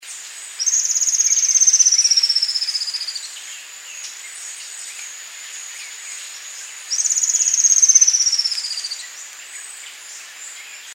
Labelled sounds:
Brown-bellied Stipplethroat (Epinecrophylla gutturalis)
- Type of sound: song
- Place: Rio Grande, Sierra de Imataca, Bolívar, Venezuela
- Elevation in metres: 280
- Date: 2005-10-18 11:00